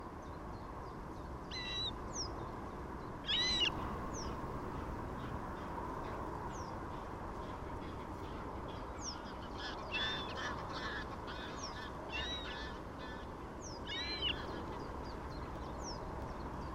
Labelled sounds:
Western Marsh Harrier (Circus aeruginosus)
- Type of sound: flight call
- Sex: male
- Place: Herculesdammarna, Kristianstad Skåne län, Sweden
- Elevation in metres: 0
- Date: 2023-04-12 11:40